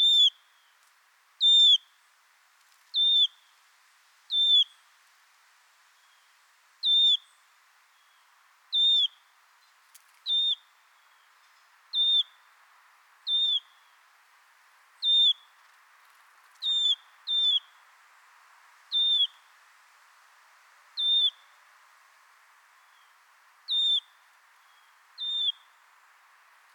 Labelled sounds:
Wood Warbler (Phylloscopus sibilatrix)
- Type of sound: call